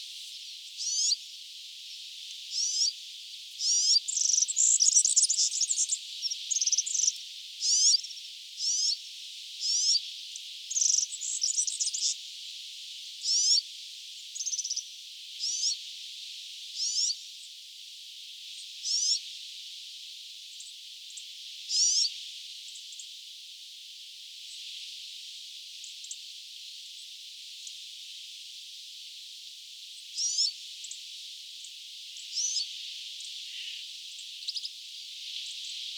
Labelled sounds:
European Serin (Serinus serinus)
- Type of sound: song